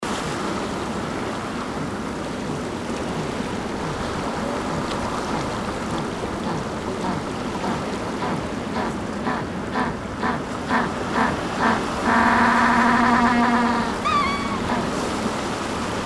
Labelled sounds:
African Penguin (Spheniscus demersus)
- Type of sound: song
- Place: Stony Point, Betty's Bay, Western Cape, South Africa
- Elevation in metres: 0
- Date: 2019-10-19 14:49